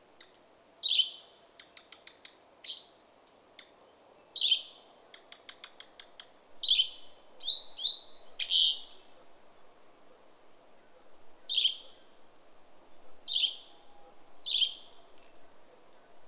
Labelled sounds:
Blyth's Reed Warbler (Acrocephalus dumetorum)